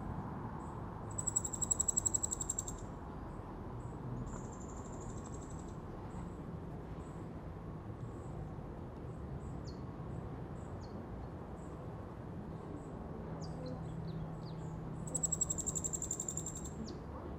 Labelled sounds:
Eurasian Wryneck (Jynx torquilla)
- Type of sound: song
- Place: Mykolaiv, Mykolaivs'kyi district, L'vivs'ka oblast, Ukraine
- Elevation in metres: 280
- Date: 2022-05-21 16:30